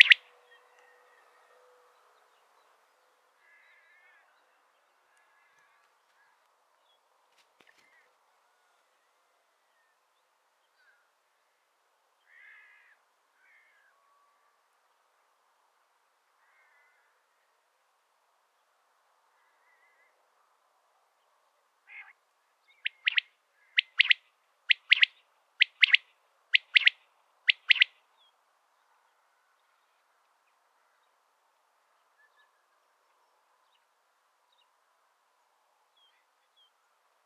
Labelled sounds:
Common Quail (Coturnix coturnix)
- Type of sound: song